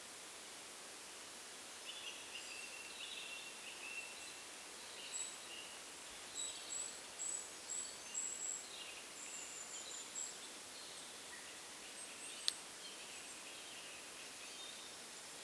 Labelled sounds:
Northern Goshawk (Accipiter gentilis)
- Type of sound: song